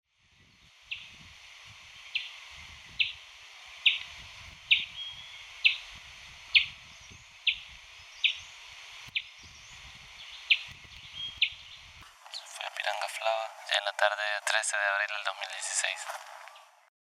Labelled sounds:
Hepatic Tanager (Piranga hepatica)
- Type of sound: call
- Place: Metapán, Santa Ana, El Salvador
- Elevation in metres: 1400
- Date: 2016-04-13 17:00